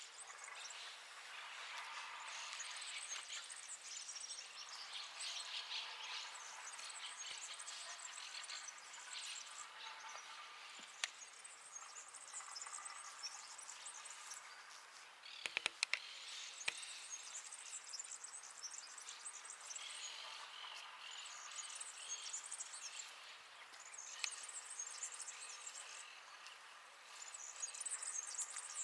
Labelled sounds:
European Serin (Serinus serinus)
- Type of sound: song
- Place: Baix Camp (near Cambrils), Tarragona, Catalunya, Spain
- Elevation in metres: 0
- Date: 2021-02-23 10:00